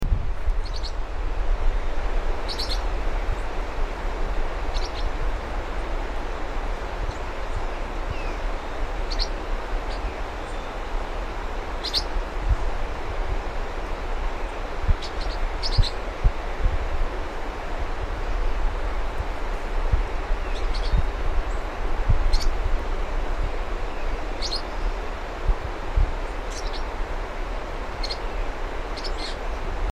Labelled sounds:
Yellow-faced Parrotlet (Forpus xanthops)
- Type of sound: call
- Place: Balsas, Amazonas, Peru
- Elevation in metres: 850
- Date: 2006-10-02 11:00
- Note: Calls given by two birds while perched in a tree, likely slightly alarmed